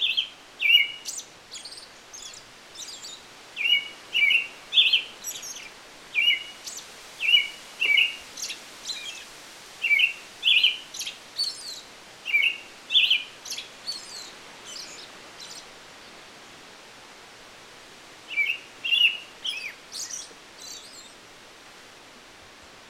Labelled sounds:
American Robin (Turdus migratorius)
- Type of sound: song